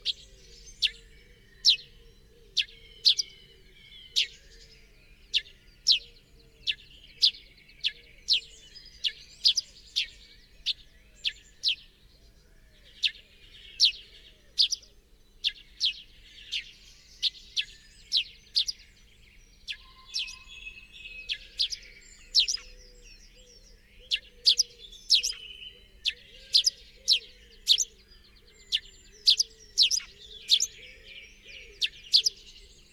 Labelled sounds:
Eurasian Tree Sparrow (Passer montanus)
- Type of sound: call
- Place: Ryedale District (near Helperthorpe), North Yorkshire, England, United Kingdom
- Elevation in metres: 80
- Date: 2014-04-17 05:34